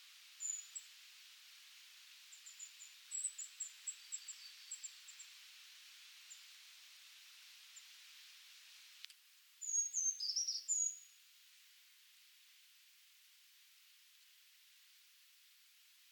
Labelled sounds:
Brown Creeper (Certhia americana)